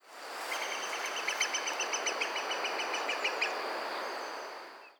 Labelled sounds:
Iberian Green Woodpecker (Picus sharpei)
- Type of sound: call
- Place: Cazeaux-de-Larboust, Haute-Garonne, Occitanie, France
- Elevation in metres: 1100
- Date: 2018-06-02 15:40